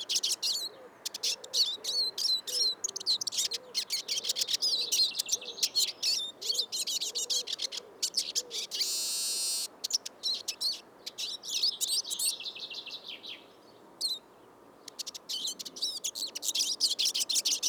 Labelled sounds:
Eurasian Siskin (Spinus spinus)
- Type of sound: song